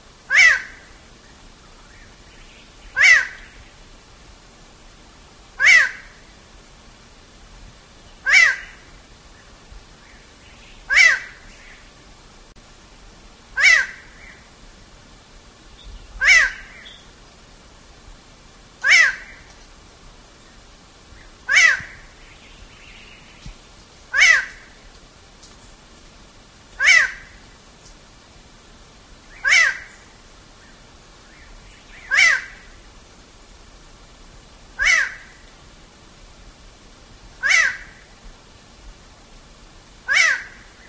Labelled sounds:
Hooded Tinamou (Nothocercus nigrocapillus)
- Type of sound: song